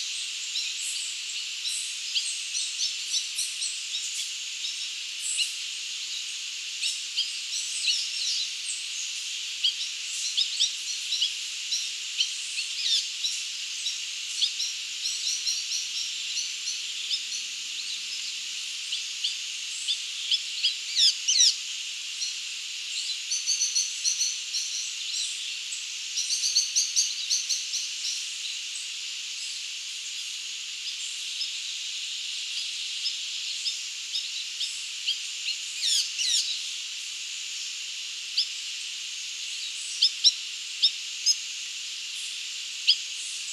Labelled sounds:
Tawny-capped Euphonia (Euphonia anneae)
- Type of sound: call